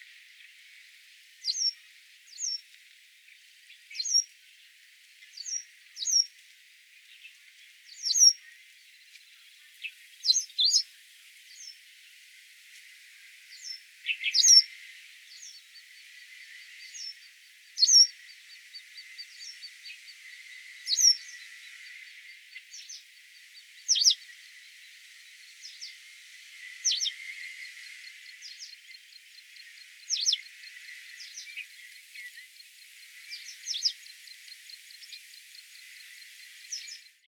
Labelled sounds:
White Wagtail (Motacilla alba)